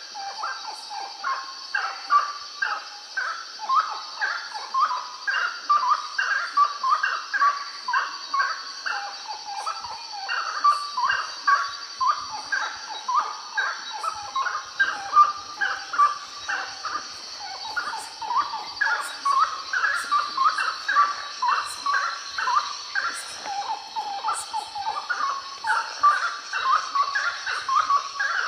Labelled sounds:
Grey-cowled Wood Rail (Aramides cajaneus)
- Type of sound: song